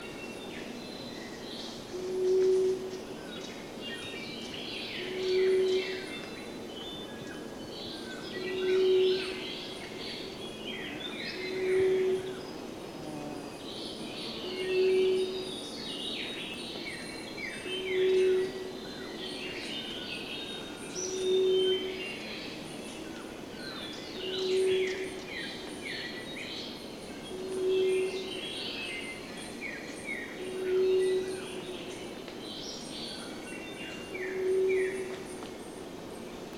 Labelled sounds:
White-faced Quail-Dove (Zentrygon albifacies)
- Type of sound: song
- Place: Valle Nacional road, Oaxaca, Mexico
- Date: 2003-04-16 09:00
- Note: ID certainty 80%. (Archiv. tape 168 side A track 29 seq. A)